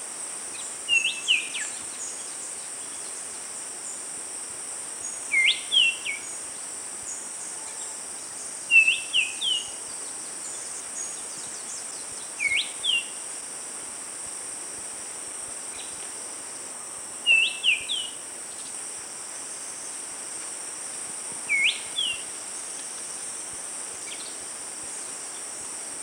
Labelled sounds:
Yellow-bellied Whistler (Pachycephala philippinensis)
- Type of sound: song